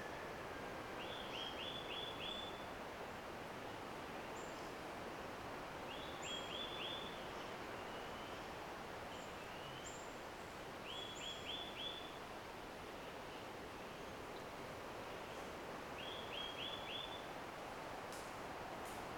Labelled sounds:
Rusty-winged Starling (Aplonis zelandica)
- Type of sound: call